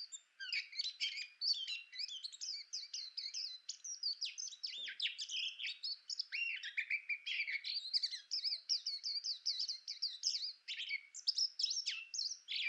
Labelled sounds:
Swinhoe's White-eye (Zosterops simplex)